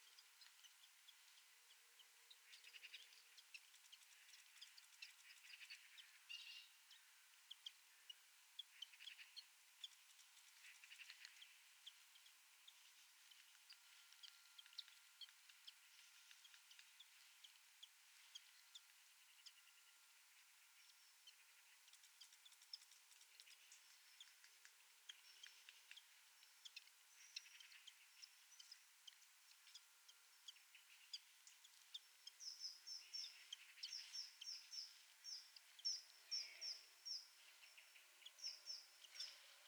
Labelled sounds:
Common Chiffchaff (Phylloscopus collybita)